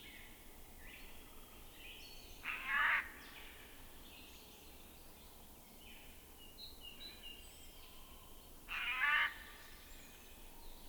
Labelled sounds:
Eurasian Jay (Garrulus glandarius)